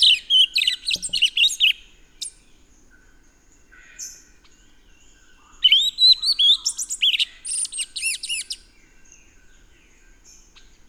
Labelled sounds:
Yellow-legged Thrush (Turdus flavipes)
- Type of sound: song